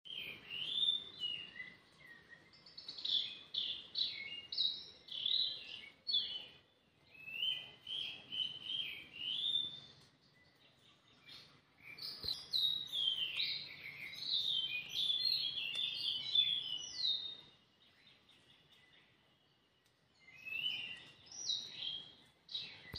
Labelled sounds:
Spot-throat (Modulatrix stictigula)
- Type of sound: song
- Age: adult
- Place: Magamba, west usambara, Tanzania
- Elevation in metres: 1700
- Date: 2022-11-13 17:24